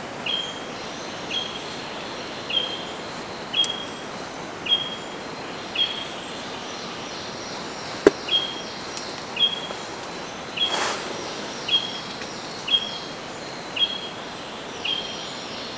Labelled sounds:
Olive Sunbird (Cyanomitra olivacea)
- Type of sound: call